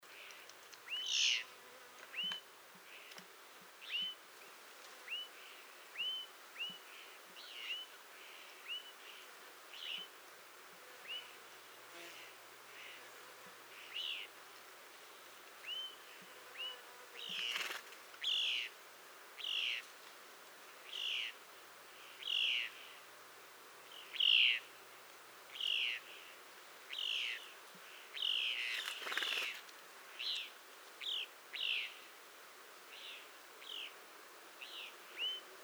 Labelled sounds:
Hooded Grosbeak (Hesperiphona abeillei)
- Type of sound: begging call, call
- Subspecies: pallida
- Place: Mesa de Arturo area, above Urique, Chihuahua, Mexico
- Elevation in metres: 2100
- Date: 2013-08-12 12:35
- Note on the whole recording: calls from family group foraging in berry bushes; believe begging calls are the burry ones, but not sure who is doing what